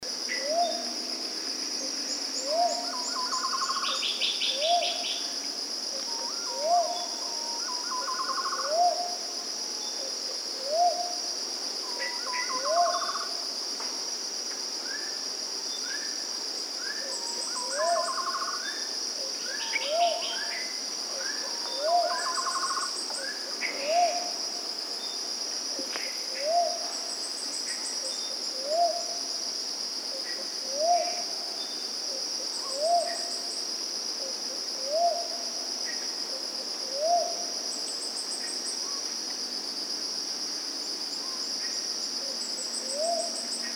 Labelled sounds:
Philippine Cuckoo-Dove (Macropygia tenuirostris)
- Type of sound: song
- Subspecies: borneensis
- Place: Bakalalan-Bario Rd, Sarawak, Indonesia
- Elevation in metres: 920
- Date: 2014-04-12 15:46